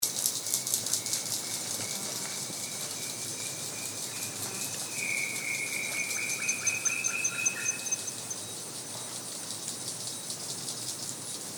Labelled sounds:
Brown Tinamou (Crypturellus obsoletus)
- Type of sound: song
- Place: 4x4 Trail, Reserva Ecológica de Guapiaçu, RJ, Brazil
- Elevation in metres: 190
- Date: 2014-09-08 08:23
- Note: Fragments of song from birds on steep forested hillsides